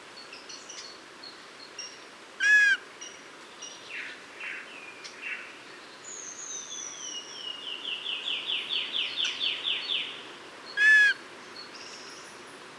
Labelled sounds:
Swainson's Flycatcher (Myiarchus swainsoni)